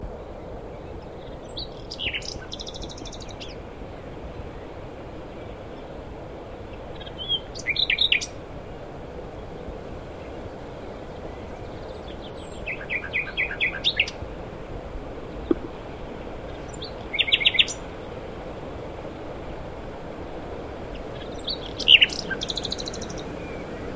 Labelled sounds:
Common Nightingale (Luscinia megarhynchos)
- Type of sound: song
- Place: kavel VI, Meijendel, Wassenaar, Zuid-Holland, Netherlands
- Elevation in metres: 0
- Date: 2016-06-01 20:30
- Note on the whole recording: a windy evening. a late singer (this territory hadn't been occupied in the weeks before)